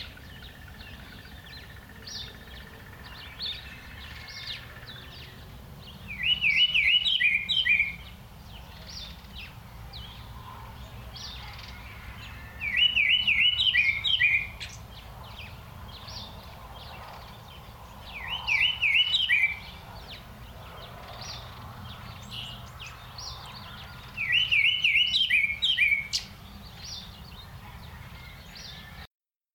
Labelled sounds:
Karoo Thrush (Turdus smithi)
- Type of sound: song